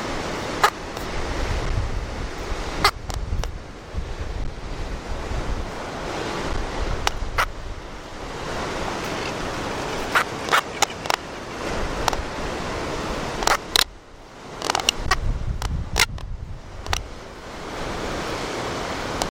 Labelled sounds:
Red-footed Booby (Sula sula)
- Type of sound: call